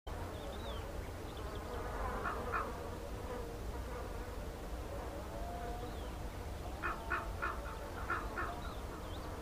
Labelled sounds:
Northern Raven (Corvus corax)
- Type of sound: flight call
- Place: la lantejuela, sevilla, andalucía, Spain
- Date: 2016-04-07